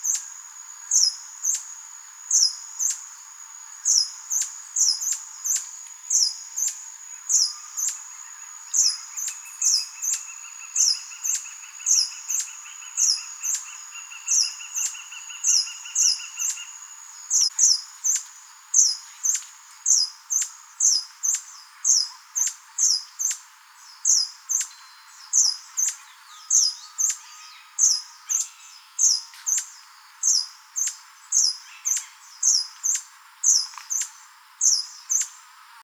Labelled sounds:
Buff-bellied Hermit (Phaethornis subochraceus)
- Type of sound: song